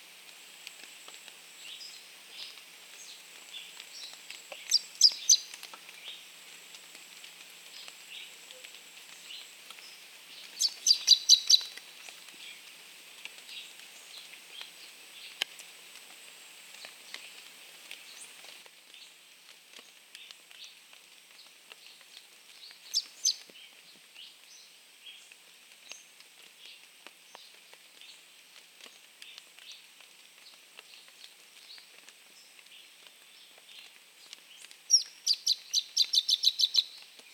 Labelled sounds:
Social Flycatcher (Myiozetetes similis)
- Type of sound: call